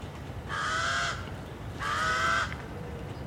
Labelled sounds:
Pied Crow (Corvus albus)
- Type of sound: call
- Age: adult
- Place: Serrekunda, Kanifing Municipal Council, Kanifing, Gambia
- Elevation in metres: 10
- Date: 2023-02-12 10:00